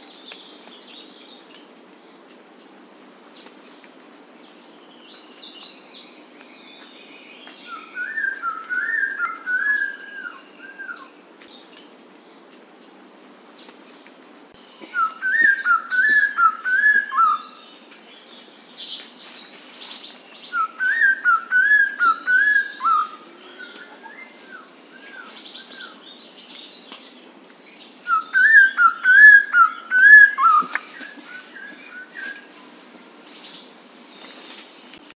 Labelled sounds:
Chestnut-backed Laughingthrush (Pterorhinus nuchalis)
- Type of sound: song